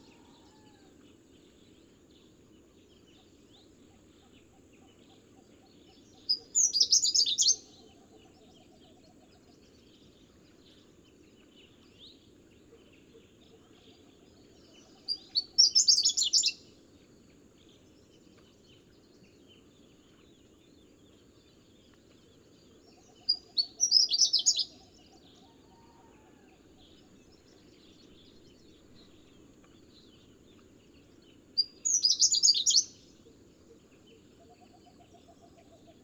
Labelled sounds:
Souimanga Sunbird (Cinnyris sovimanga)
- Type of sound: song